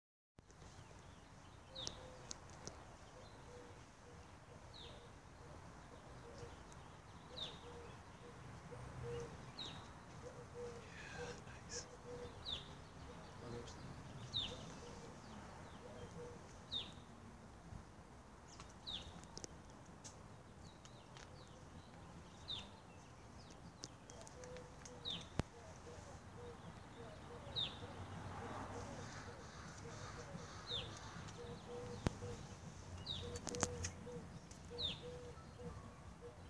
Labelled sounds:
Evening Grosbeak (Hesperiphona vespertina)
- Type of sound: call
- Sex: male
- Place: Logan, Cache County, Utah, United States
- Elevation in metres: 1400
- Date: 2016-04-29 11:36